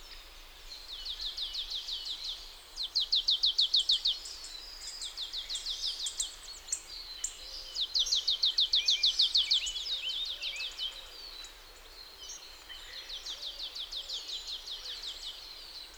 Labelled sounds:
Marsh Tit (Poecile palustris)